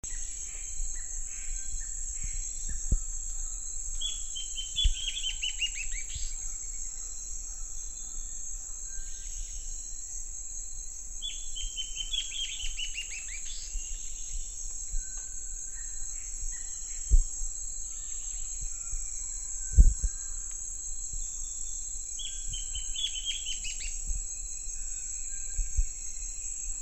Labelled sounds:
Guianan Warbling Antbird (Hypocnemis cantator)
- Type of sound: song
- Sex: female, male
- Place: Presidente Figueiredo, Amazonas, Brazil
- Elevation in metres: 40
- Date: 2010-09-30 09:30